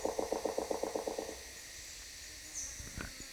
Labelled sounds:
Ashy Woodpecker (Mulleripicus fulvus)
- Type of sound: drumming
- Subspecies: fulvus
- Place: Tangkoko Nature Reserve, Sulawesi, Indonesia
- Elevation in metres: 10
- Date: 2017-09-14 08:00